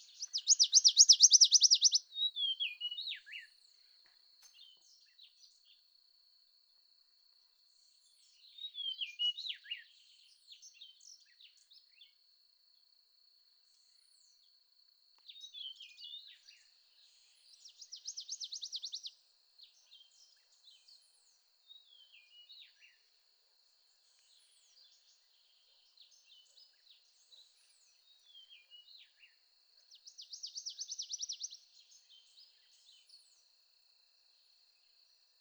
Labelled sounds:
Hooded Yellowthroat (Geothlypis nelsoni)
- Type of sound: song